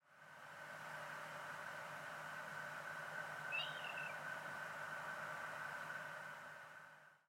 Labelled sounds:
Water Rail (Rallus aquaticus)
- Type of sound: nocturnal flight call
- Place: Les Angles, Gard, Occitanie, France
- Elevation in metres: 150
- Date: 2022-02-06 23:00